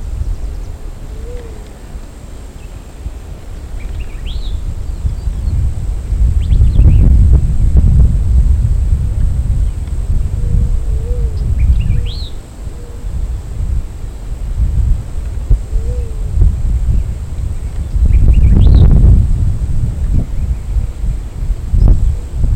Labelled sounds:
White-eyed Vireo (Vireo griseus)
- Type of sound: song